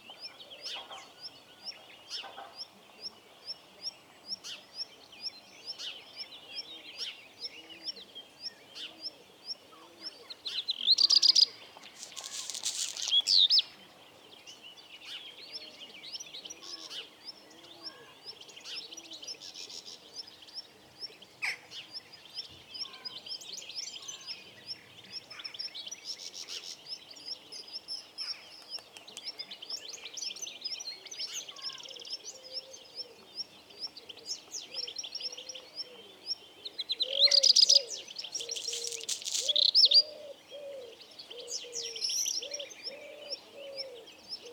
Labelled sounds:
Black Redstart (Phoenicurus ochruros)
- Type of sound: song